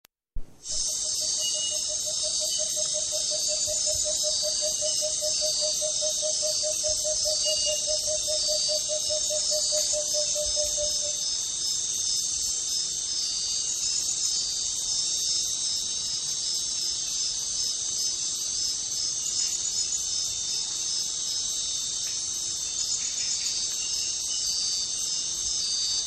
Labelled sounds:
Tawny-bellied Screech Owl (Megascops watsonii)
- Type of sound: song
- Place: Allpahuayo-Mishana Reserve, Loreto, Peru
- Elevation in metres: 100
- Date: 2006-02-12